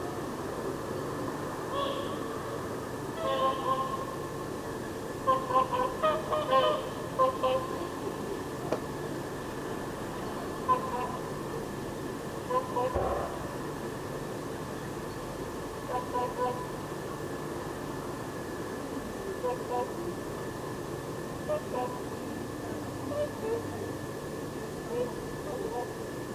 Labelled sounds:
Whooper Swan (Cygnus cygnus)
- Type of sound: call, flight call, nocturnal flight call
- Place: Great Britain (near Scopwick), Lincolnshire, England, United Kingdom
- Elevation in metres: 20
- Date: 2021-02-28 19:16
- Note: Recorder runs all night in garden in rural Lincolnshire - no modification to recording